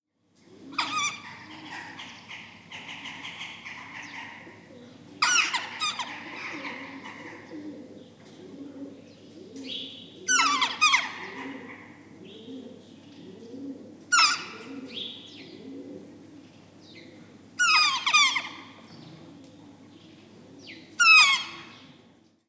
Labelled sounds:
Western Jackdaw (Coloeus monedula)
- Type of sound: call
- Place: Cordes-sur-Ciel, Tarn, Occitanie, France
- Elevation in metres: 280
- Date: 2020-03-29 09:00